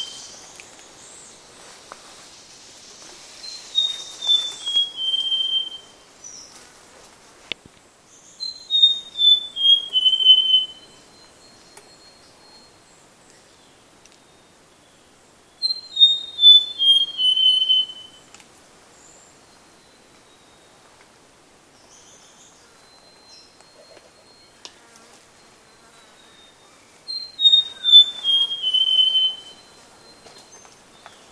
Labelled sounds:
Papuan Logrunner (Orthonyx novaeguineae)
- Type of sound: song